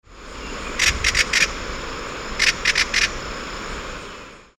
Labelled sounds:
Band-backed Wren (Campylorhynchus zonatus)
- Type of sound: call
- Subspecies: brevirostris
- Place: Esmeraldas: 18.5 road km NNW Alto Tambo, Ecuador
- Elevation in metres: 650
- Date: 1991-11-24 07:45